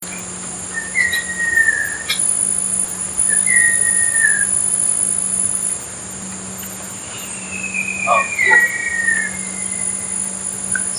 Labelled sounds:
Cinnamon Attila (Attila cinnamomeus)
- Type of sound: song
- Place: Iranduba, AM, Brazil
- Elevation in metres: 20
- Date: 2019-08-03 15:27